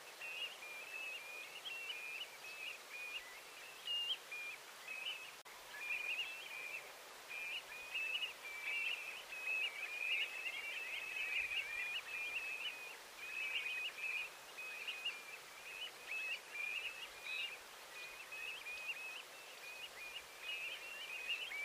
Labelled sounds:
Common Ringed Plover (Charadrius hiaticula)